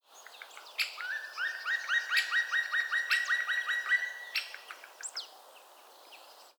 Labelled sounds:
Black Woodpecker (Dryocopus martius)
- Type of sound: song
- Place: Kreisfreie Stadt Frankfurt am Main (near Frankfurt am Main), Darmstadt, Hessen, Germany
- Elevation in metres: 110
- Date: 2023-03-05 09:00